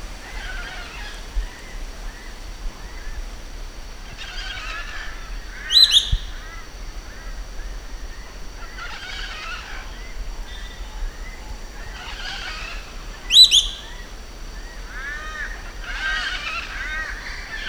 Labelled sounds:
Giant Kingbird (Tyrannus cubensis)